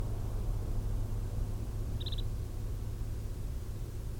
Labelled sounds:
Snow Bunting (Plectrophenax nivalis)
- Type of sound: nocturnal flight call
- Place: Cavan-Monaghan (near Millbrook), Peterborough County, Ontario, Canada
- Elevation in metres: 240
- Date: 2021-11-20 06:30
- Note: Nocturnal flight call recording station. SNBU "rattle call"